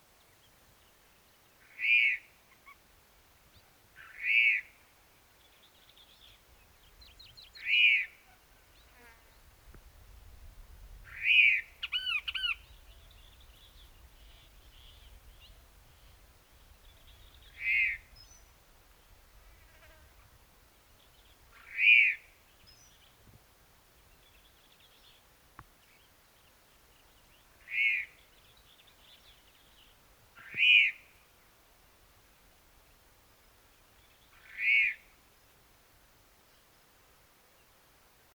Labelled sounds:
Cassin's Kingbird (Tyrannus vociferans)
- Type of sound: call